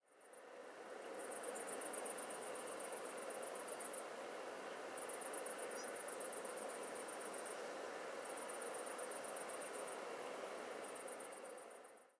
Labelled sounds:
Spotted Flycatcher (Muscicapa striata)
- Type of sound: nocturnal flight call
- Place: Landsort, Nynäshamn Municipality, Stockholms län, Sweden
- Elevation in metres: 10
- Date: 2022-08-12 03:00